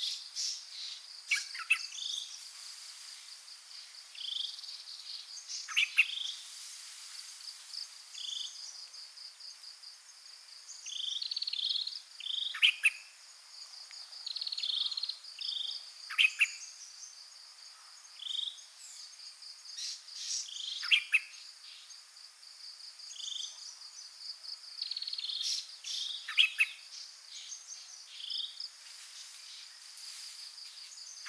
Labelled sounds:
Stripe-throated Bulbul (Pycnonotus finlaysoni)